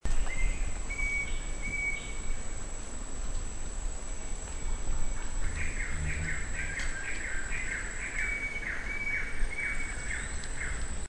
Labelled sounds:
Ringed Woodpecker (Celeus torquatus)
- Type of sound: song
- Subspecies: pieteroyensi
- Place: Tucuruí dam, right margin of the lake, state of Pará, Brazil
- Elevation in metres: 70
- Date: 2007-04-30 09:00
- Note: land forest, not seen